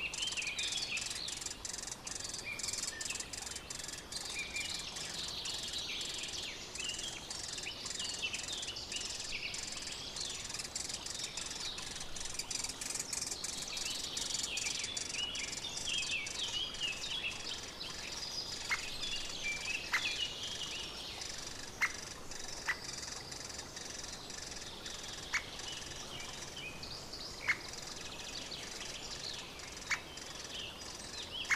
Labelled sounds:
Eurasian Three-toed Woodpecker (Picoides tridactylus)
- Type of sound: alarm call, begging call
- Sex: male
- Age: juvenile
- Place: Gmina Ustrzyki Dolne, Bieszczady County, Województwo podkarpackie, Poland
- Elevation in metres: 500
- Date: 2017-05-30 09:00
- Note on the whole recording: nest-hole with nestlings, feeding: 3m 43s